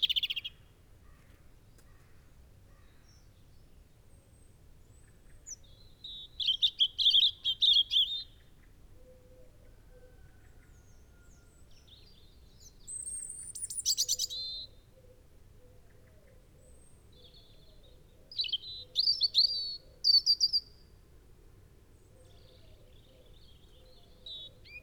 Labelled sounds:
European Robin (Erithacus rubecula)
- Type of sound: song